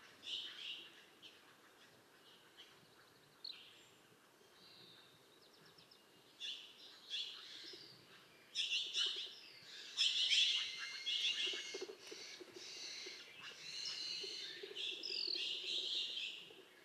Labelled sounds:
Mexican Jay (Aphelocoma wollweberi)
- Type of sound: call